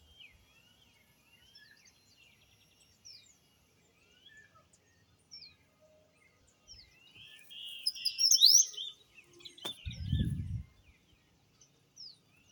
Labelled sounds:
Isthmian Wren (Cantorchilus elutus)
- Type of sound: song